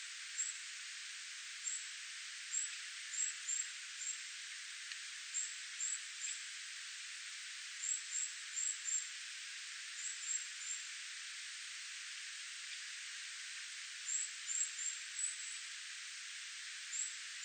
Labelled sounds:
Goldcrest (Regulus regulus)
- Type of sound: call